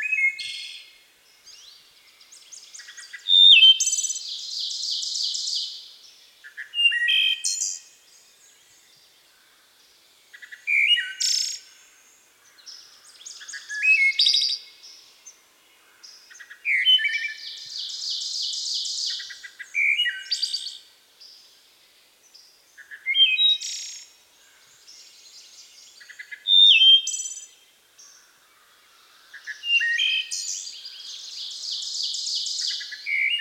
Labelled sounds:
Wood Thrush (Hylocichla mustelina)
- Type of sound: song